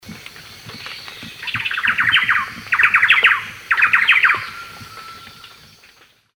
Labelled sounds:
Thrush-like Wren (Campylorhynchus turdinus)
- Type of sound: song
- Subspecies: hypostictus
- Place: Napo: Campococha area, Ecuador
- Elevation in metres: 640
- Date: 1995-12-23 06:55